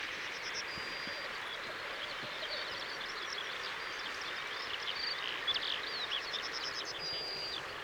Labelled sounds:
Black Grouse (Lyrurus tetrix)
- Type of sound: song
- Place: La Salette-Fallavaux, Isère, Auvergne-Rhône-Alpes, France
- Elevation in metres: 1900
- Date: 2021-05-29 17:00